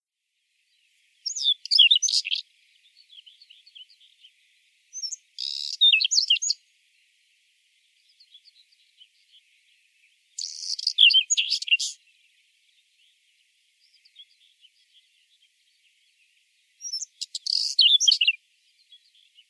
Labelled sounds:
Whinchat (Saxicola rubetra)
- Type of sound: song
- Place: Ruesdorfer Moor, Heide, Dithmarschen, Schleswig-Holstein, Germany
- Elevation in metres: 1
- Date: 2011-06-11
- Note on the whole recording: in pastures with ditches and shrubs